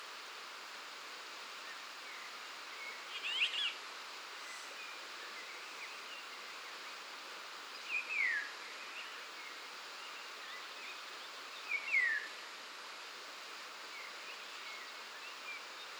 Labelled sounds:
Indian Golden Oriole (Oriolus kundoo)
- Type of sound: call, song
- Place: Bayzhansay, Baydibek District, South Kazakhstan Province, Kazakhstan
- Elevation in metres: 850
- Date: 2022-06-05 05:30